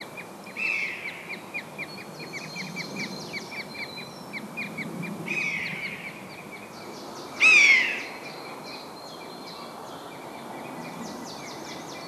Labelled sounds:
Eurasian Jay (Garrulus glandarius)
- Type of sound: alarm call, call
- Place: Siebentischwald, Augsburg, Bavarian Swabia, Bavaria, Germany
- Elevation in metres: 500
- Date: 2014-03-25 09:30
- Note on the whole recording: in mixed forest - 'Buzzard call' at the beginning ....whole cut background: Loxia curvirostra